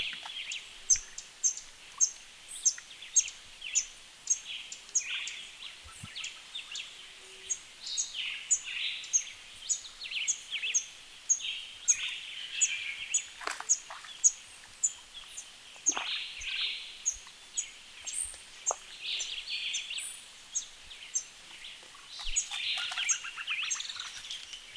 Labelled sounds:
Green-tailed Warbler (Microligea palustris)
- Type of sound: call
- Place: La Placa, Independencia, Dominican Republic
- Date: 2012-03-18